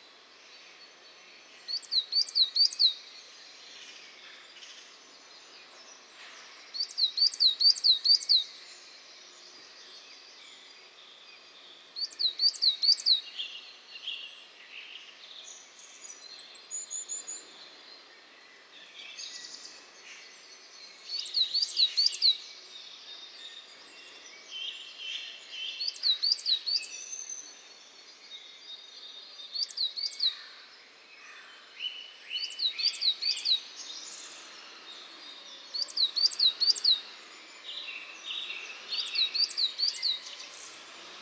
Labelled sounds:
Coal Tit (Periparus ater)